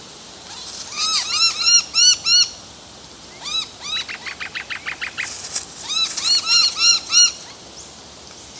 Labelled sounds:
Noisy Miner (Manorina melanocephala)
- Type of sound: call
- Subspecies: melanocephala
- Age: adult
- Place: Chermside Hills Reserve (near Chermside West), Brisbane City, Queensland, Australia
- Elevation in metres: 40
- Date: 2020-09-22 09:02
- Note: aggressive call, from 3 individuals, directed towards a pair of Brushturkeys